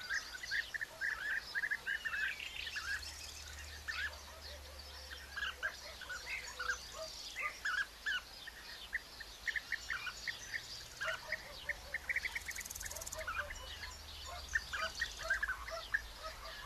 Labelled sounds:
European Bee-eater (Merops apiaster)